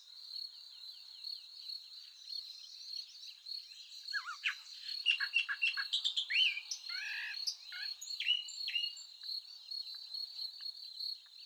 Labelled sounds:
Blue Mockingbird (Melanotis caerulescens)